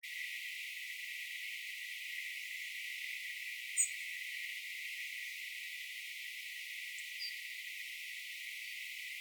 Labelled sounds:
Dunnock (Prunella modularis)
- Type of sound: call
- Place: Elbrusskiy rayon, Kabardino-Balkarskaya Republits, Russian Federation
- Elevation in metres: 1500
- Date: 2016-10-13 08:00